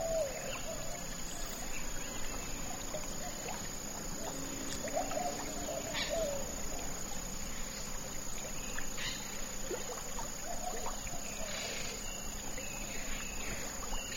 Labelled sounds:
White-winged Dove (Zenaida asiatica)